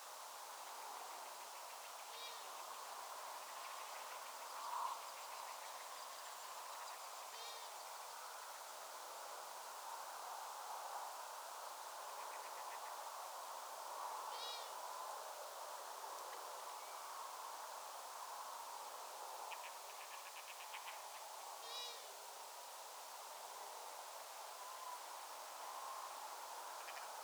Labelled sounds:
Long-eared Owl (Asio otus)
- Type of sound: song